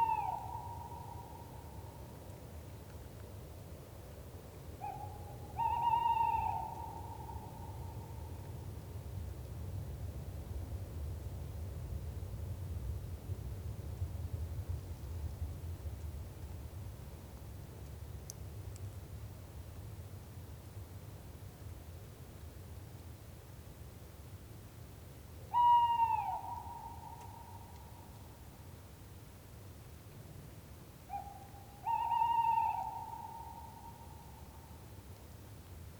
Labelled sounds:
Tawny Owl (Strix aluco)